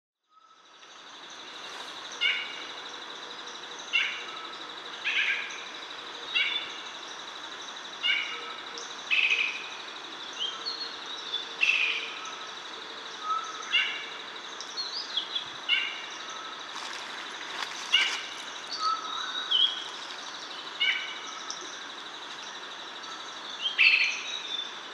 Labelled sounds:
Yellow-streaked Greenbul (Phyllastrephus flavostriatus)
- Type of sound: call
- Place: East Usambara forest and tea plantation area, Tanga, Tanzania
- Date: 2019-11-04 08:30